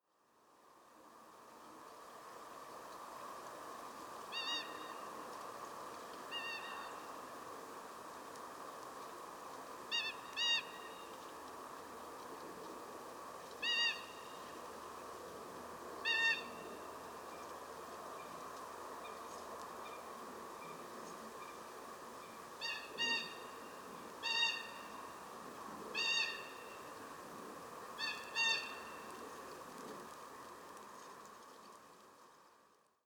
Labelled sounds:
Eurasian Coot (Fulica atra)
- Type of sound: nocturnal flight call
- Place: Bodegraven, Bodegraven-Reeuwijk, Zuid-Holland, Netherlands
- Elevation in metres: 0
- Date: 2023-04-28 05:45
- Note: Recorded during nocturnal migration session from my backyard